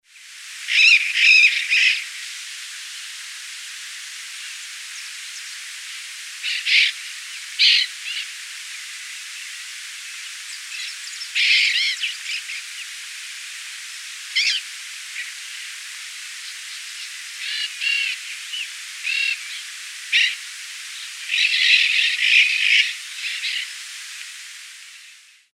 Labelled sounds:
Peach-fronted Parakeet (Eupsittula aurea)
- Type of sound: call
- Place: Los Picazos, Tres Marias, Formosa, Argentina
- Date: 2005-04-11